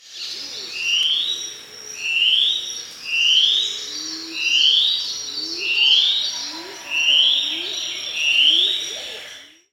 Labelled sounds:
Spectacled Monarch (Symposiachrus trivirgatus)
- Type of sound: song
- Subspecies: melanorrhous
- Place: Daintree National Park (near Kimberley), Queensland, Australia
- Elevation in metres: 160
- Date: 2013-11-02 07:00